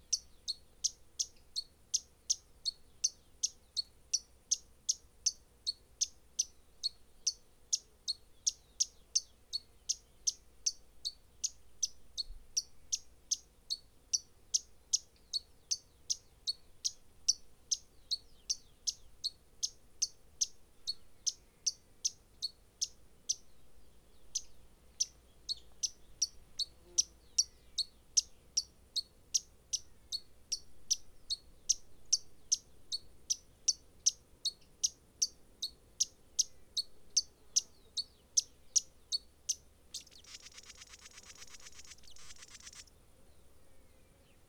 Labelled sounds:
White-vented Violetear (Colibri serrirostris)
- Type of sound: song
- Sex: male
- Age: adult
- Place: Barra da Estiva, Bahia, Brazil
- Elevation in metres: 1400
- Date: 2020-10-23 08:00